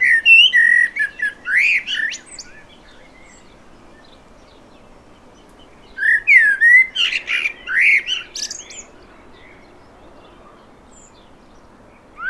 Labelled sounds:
Common Blackbird (Turdus merula)
- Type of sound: song